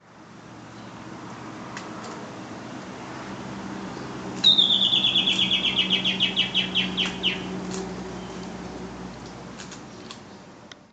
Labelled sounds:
White-bellied Antbird (Myrmeciza longipes)
- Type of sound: song
- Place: Dindal, Cundinamarca, Colombia
- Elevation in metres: 600
- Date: 2015-08-04 09:30